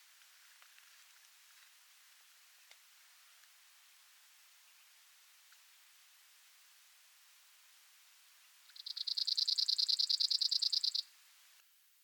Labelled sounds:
Brewer's Sparrow (Spizella breweri)
- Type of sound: song